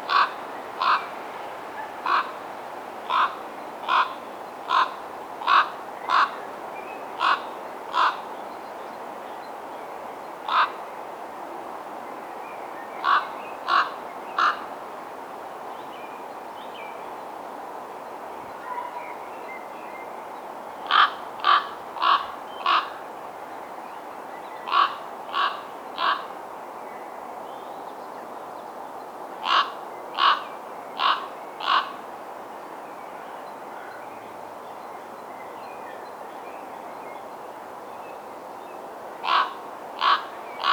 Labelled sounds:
Northern Raven (Corvus corax)
- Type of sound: call